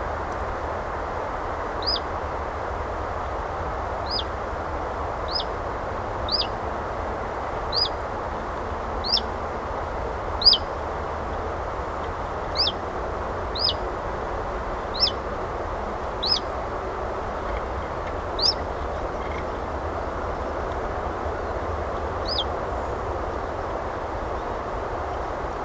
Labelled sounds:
Common Chiffchaff (Phylloscopus collybita)
- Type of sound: call